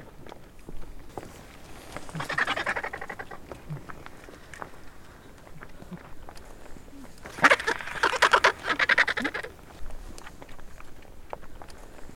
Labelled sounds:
Griffon Vulture (Gyps fulvus)
- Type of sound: call